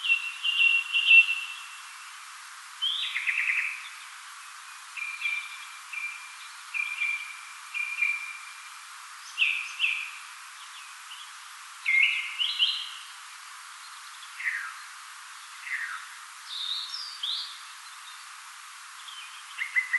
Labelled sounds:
Song Thrush (Turdus philomelos)
- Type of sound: song